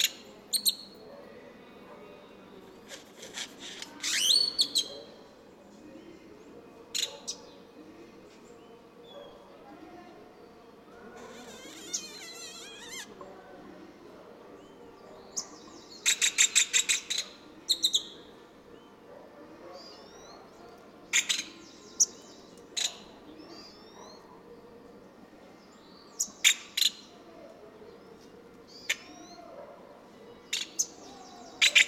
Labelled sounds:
Great-tailed Grackle (Quiscalus mexicanus)